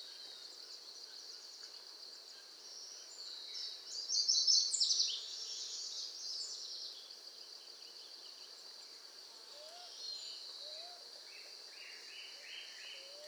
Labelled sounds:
Common Ground Dove (Columbina passerina)
- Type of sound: song